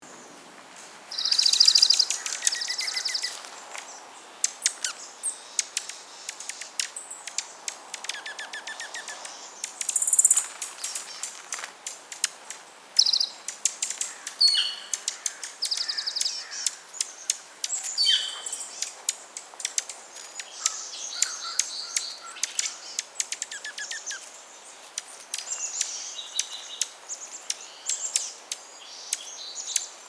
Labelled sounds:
Dark-eyed Junco (Junco hyemalis)
- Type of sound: call
- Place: Picchetti Ranch Open Space Preserve, Santa Clara, California, United States
- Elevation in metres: 240
- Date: 2012-09-09 09:43
- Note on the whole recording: Another bout of squabbling from the same pair of juncos recorded in XC109855